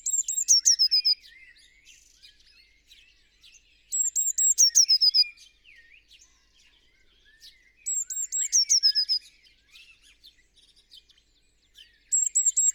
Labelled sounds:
Eurasian Blue Tit (Cyanistes caeruleus)